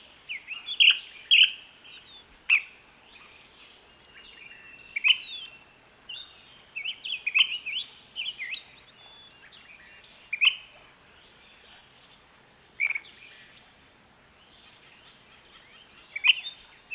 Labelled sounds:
Ash-throated Flycatcher (Myiarchus cinerascens)
- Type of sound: call